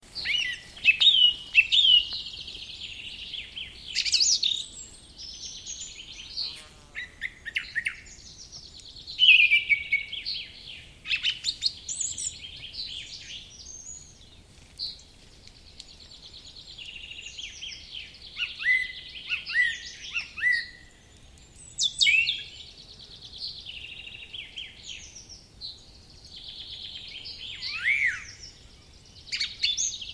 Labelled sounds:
Song Thrush (Turdus philomelos)
- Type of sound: song
- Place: Mörkö, Södermanland, Sweden
- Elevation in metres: 0
- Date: 2016-05-05 07:00
- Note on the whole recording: Mimics Numenius arquata, Strix aluco juv